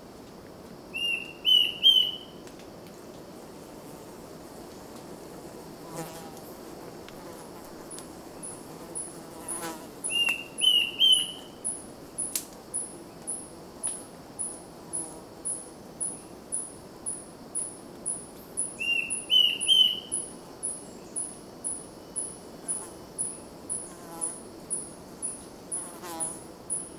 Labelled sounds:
Cundinamarca Antpitta (Grallaria kaestneri)
- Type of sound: song